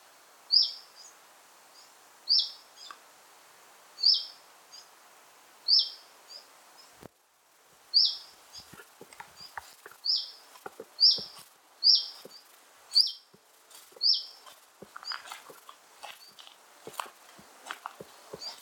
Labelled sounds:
Common Chiffchaff (Phylloscopus collybita)
- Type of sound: call